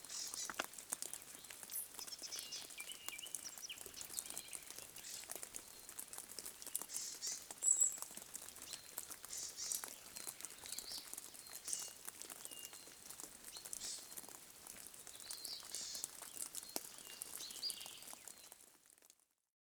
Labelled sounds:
Coal Tit (Periparus ater)
- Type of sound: call